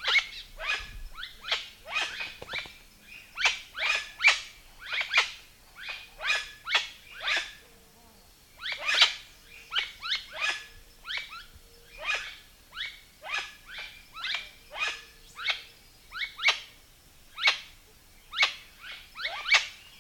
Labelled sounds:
Colombian Chachalaca (Ortalis columbiana)
- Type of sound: call